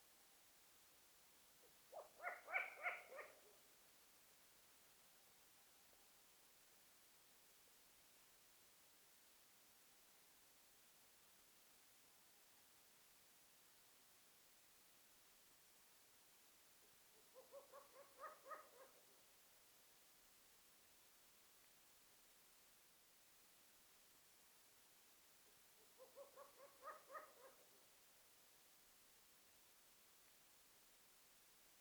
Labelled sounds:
Long-eared Owl (Asio otus)
- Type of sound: alarm call
- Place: Nanchez, Jura, Bourgogne-Franche-Comté, France
- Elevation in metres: 1000
- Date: 2021-03-27 01:00